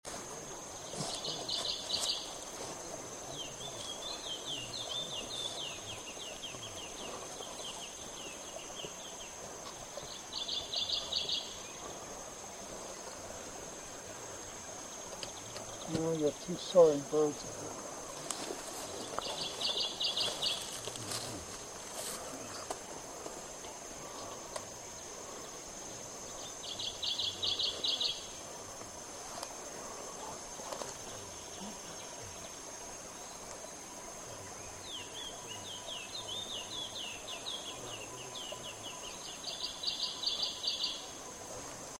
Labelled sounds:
Evergreen Forest Warbler (Bradypterus lopezi)
- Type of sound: call
- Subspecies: barakae
- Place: Mubwindi trail, Ruhija, Bwindi Impenetrable Forest, Uganda
- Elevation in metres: 2200
- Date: 2014-06-08 11:00